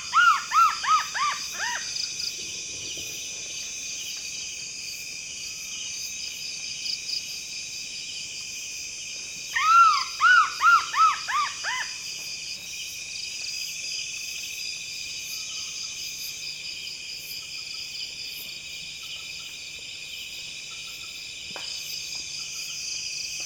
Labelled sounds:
Moluccan Owlet-nightjar (Aegotheles crinifrons)